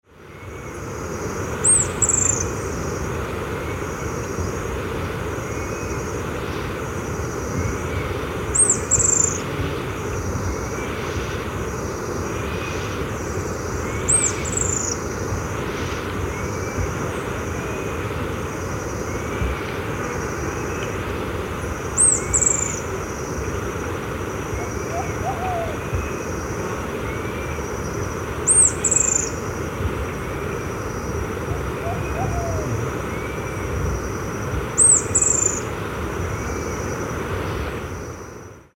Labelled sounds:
Ashy-headed Tyrannulet (Phyllomyias cinereiceps)
- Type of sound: song
- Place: Pichincha: ridge between Río Mindo and Río Nambillo, 3 km SE Mindo, Ecuador
- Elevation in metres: 1620
- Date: 1997-07-29 08:40